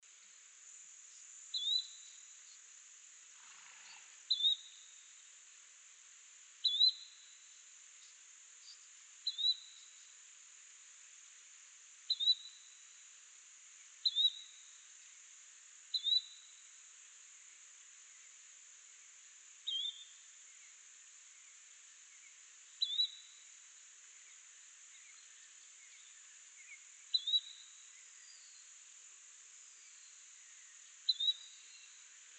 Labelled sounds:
Yellow-bellied Flycatcher (Empidonax flaviventris)
- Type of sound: call
- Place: Campamento El Triunfo, Chiapas, Mexico
- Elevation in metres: 1900
- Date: 2015-03-25 15:28
- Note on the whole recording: 4th recording of this individual; looks like a very dull Yellow-bellied, and seemingly switches between an atypical hard note and this; in sapling in clearing; 2nd was XC 333957 and 3rd XC 333959; wintering bird